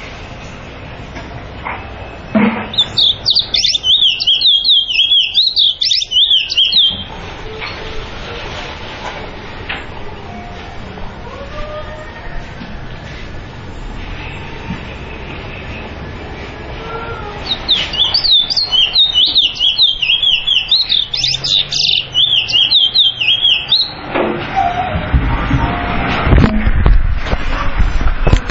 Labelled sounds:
Chestnut-bellied Seed Finch (Sporophila angolensis)
- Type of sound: song